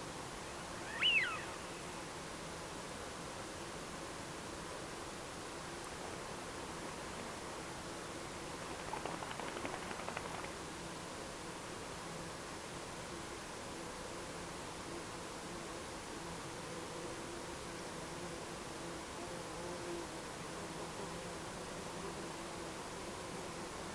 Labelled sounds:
Eurasian Wigeon (Mareca penelope)